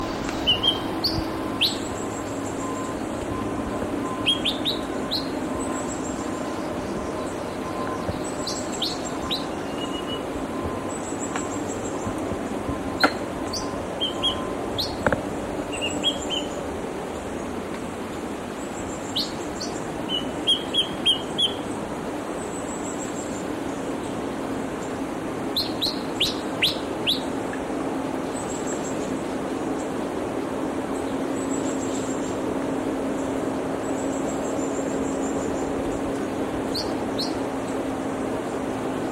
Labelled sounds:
Slaty Robin (Peneothello cyanus)
- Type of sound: song
- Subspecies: atricapilla
- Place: Tembagapura, Freeport, Papua, Indonesia
- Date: 2002-04-17 08:15